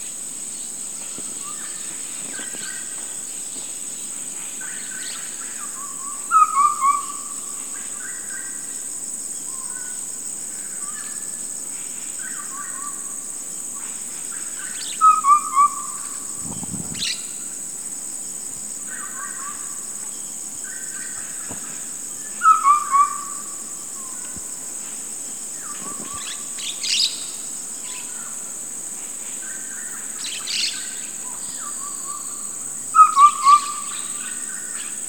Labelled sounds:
Sunda Scimitar Babbler (Pomatorhinus bornensis)
- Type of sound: song